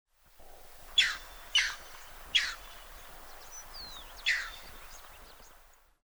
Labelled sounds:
Striated Heron (Butorides striata)
- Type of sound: alarm call
- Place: 05-00 N, 73-24 W, Colombia
- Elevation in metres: 1300
- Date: 2001-12-10 08:00